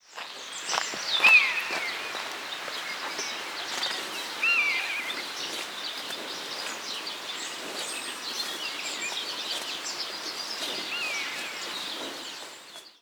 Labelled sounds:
Common Buzzard (Buteo buteo)
- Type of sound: call
- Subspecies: insularum
- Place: S.Miguel, Açores, Portugal
- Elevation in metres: 260
- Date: 2015-07-05 20:00